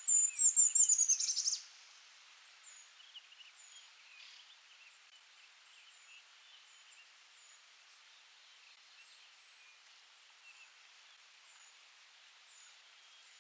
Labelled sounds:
Golden-crowned Kinglet (Regulus satrapa)
- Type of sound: song